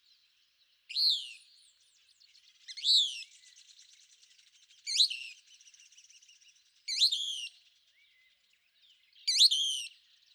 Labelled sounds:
Thick-billed Kingbird (Tyrannus crassirostris)
- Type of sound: song, subsong
- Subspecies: crassirostris
- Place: San Pablo Etla, San Pablo Etla, Oaxaca, Mexico
- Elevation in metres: 1700
- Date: 2021-04-13 07:30